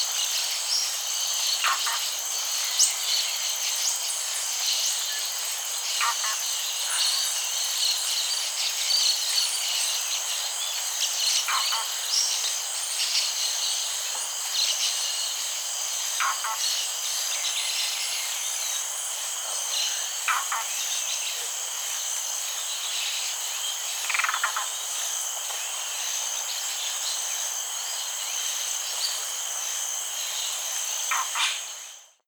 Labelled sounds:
Dark-billed Cuckoo (Coccyzus melacoryphus)
- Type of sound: call
- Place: Sani Lodge, Sucumbíos, Ecuador
- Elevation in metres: 240
- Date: 2019-06-15 10:00
- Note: same ind. as XC482807